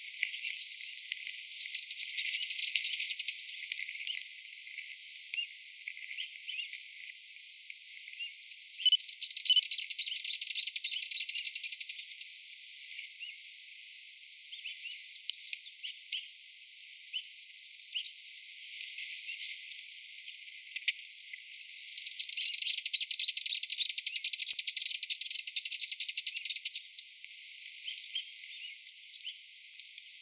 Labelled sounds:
Piura Hemispingus (Sphenopsis piurae)
- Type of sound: song
- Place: Cajamarca, Cajamarca, Peru
- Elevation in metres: 3000
- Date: 2018-10-06 08:00